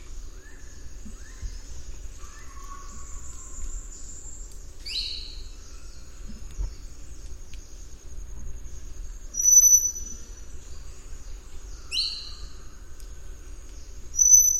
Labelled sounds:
Malabar Whistling Thrush (Myophonus horsfieldii)
- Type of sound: call